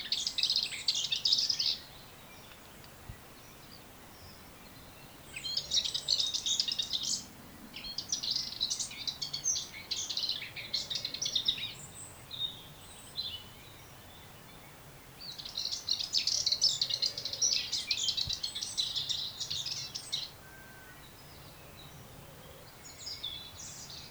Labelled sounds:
Eastern Subalpine Warbler (Curruca cantillans)
- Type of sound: song